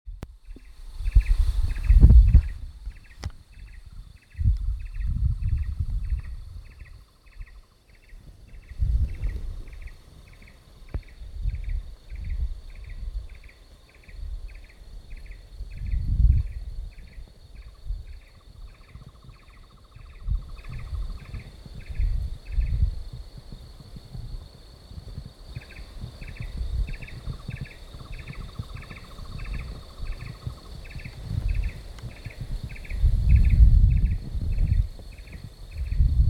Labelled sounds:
Yellow-eared Barbet (Psilopogon australis)
- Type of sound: song
- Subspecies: australis
- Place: Banjar, Buleleng, Bali, Indonesia
- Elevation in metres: 1200
- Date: 2014-09-25 09:00